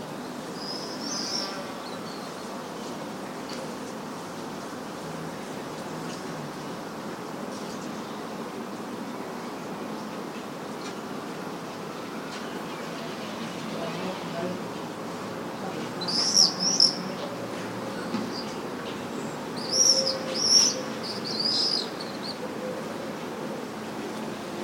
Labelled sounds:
Common Swift (Apus apus)
- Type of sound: call